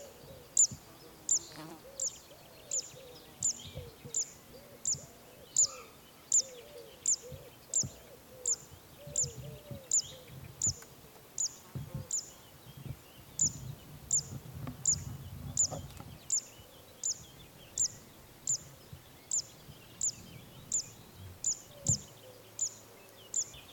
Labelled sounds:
Zitting Cisticola (Cisticola juncidis)
- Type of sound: song